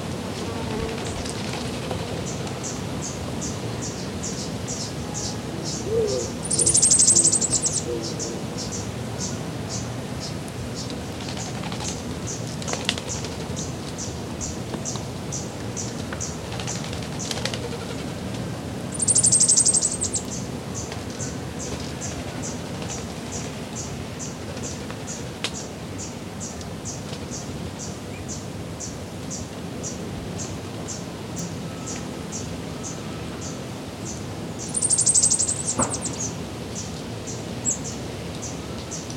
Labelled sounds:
Rusty Flowerpiercer (Diglossa sittoides)
- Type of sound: song